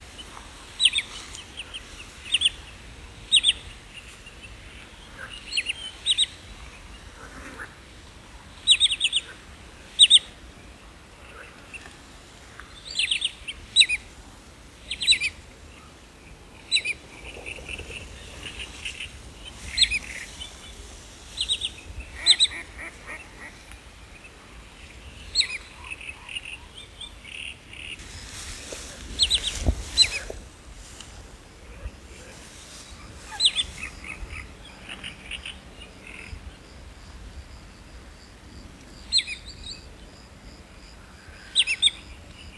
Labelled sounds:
Wood Sandpiper (Tringa glareola)
- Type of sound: call
- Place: Braccagni, Grosseto, Italy
- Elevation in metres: 0
- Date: 2009-07-02 18:30